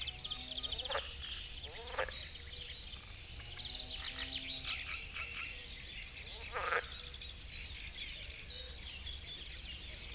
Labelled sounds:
Marsh Frog (Pelophylax ridibundus)
- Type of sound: advertisement call